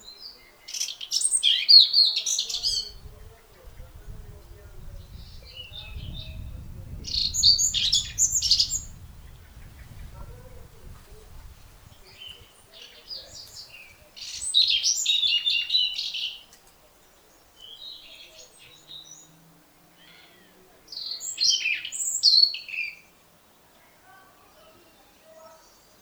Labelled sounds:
Common Redstart (Phoenicurus phoenicurus)
- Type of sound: song